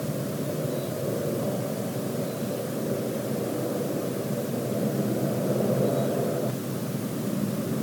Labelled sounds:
Dunlin (Calidris alpina)
- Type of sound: nocturnal flight call
- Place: Home, Highland Council, Scotland, United Kingdom
- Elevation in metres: 70
- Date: 2020-05-17 02:00